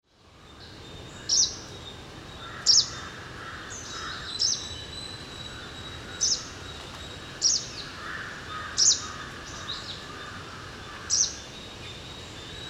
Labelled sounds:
Greenish Warbler (Phylloscopus trochiloides)
- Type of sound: call
- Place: Indian Institute of Science (IISc) Campus, Karnataka, India
- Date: 2019-04-04 9:47